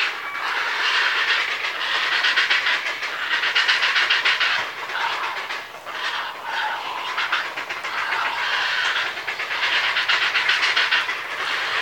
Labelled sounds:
Grey Heron (Ardea cinerea)
- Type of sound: call